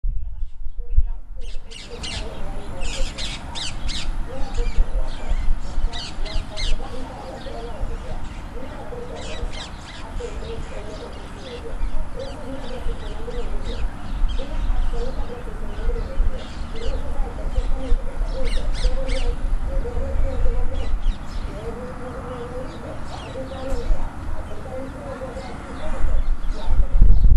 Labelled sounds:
Rose-ringed Parakeet (Psittacula krameri)
- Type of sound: flight call
- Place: sevilla, andalucía, Spain
- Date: 2014-02-05
- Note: A great group fly over my house. Un gran grupo vuela alto y rápido por encima de mi casa, probablemente en un desplazamiento largo hacia un dormidero